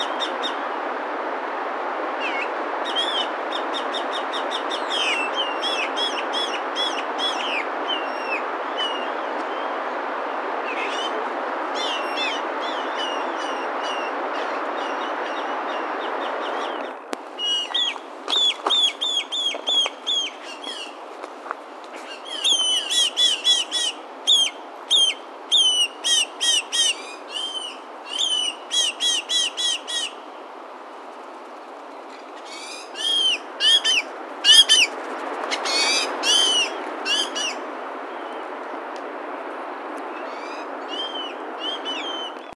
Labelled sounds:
Southern Mountain Cacique (Cacicus chrysonotus)
- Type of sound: call